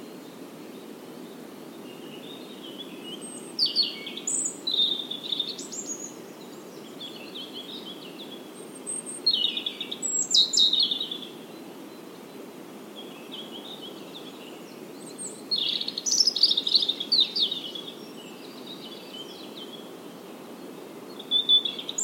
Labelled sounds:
European Robin (Erithacus rubecula)
- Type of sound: song